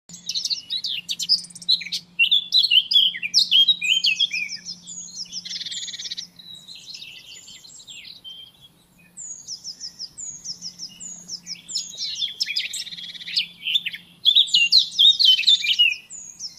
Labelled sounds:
Eurasian Blackcap (Sylvia atricapilla)
- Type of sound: song
- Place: Oder-Spree (near Spreenhagen), Brandenburg, Germany
- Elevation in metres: 40
- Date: 2015-04-26 06:45